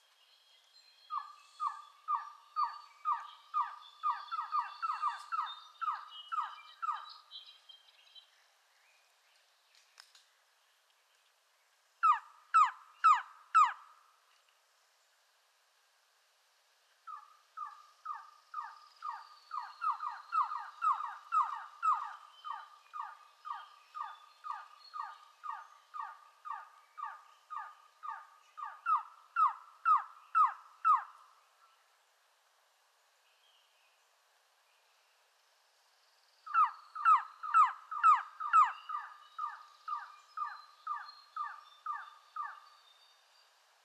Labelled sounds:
Mountain Trogon (Trogon mexicanus)
- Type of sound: song